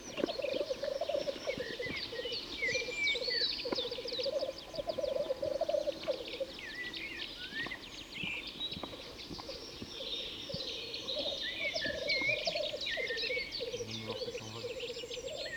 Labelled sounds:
Black Grouse (Lyrurus tetrix)
- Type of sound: song
- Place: Parc naturel régional du Vercors (near Lans-en-Vercors), Isere, Auvergne-Rhône-Alpes, France
- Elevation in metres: 1700
- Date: 2022-05-26 07:00